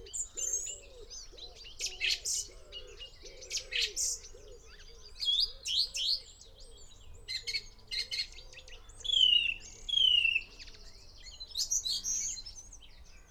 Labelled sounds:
Song Thrush (Turdus philomelos)
- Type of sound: song